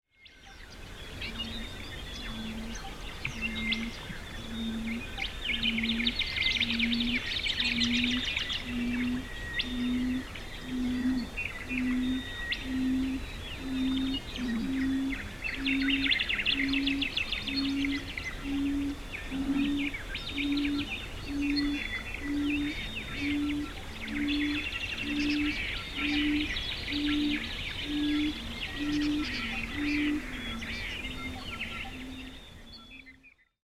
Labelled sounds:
Painted Buttonquail (Turnix varius)
- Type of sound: song
- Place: Nombinnie Nature Reserve, New South Wales, Australia
- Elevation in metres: 160
- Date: 2021-10-08 07:30